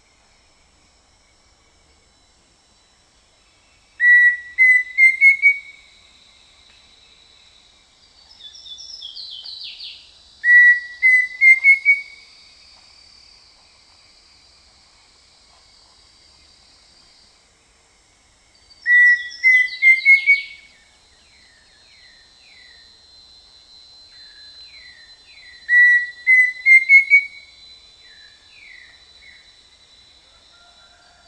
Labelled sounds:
Pheasant Cuckoo (Dromococcyx phasianellus)
- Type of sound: song